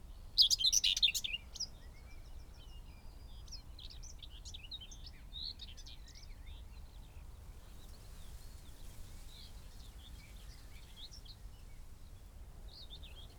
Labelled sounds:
Common Whitethroat (Curruca communis)
- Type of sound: song